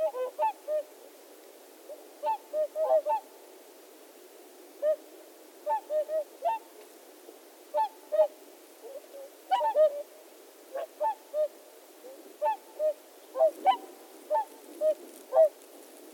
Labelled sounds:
Whooper Swan (Cygnus cygnus)